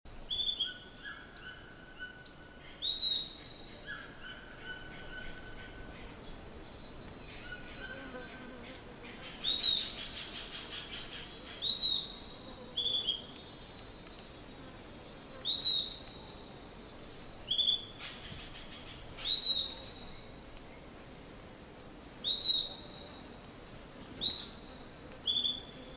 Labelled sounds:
Piratic Flycatcher (Legatus leucophaius)
- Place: PNN Chiribiquete, cunaré- Amú, Colombia
- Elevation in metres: 350
- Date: 2001-01-02